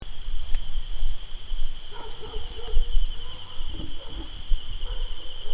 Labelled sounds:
Slate-throated Whitestart (Myioborus miniatus)
- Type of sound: song
- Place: Andes, Heliconia, Antioquia, Colombia
- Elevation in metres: 1900
- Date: 2017-07-02 07:00
- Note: Same pair as XC494291, but two minutes later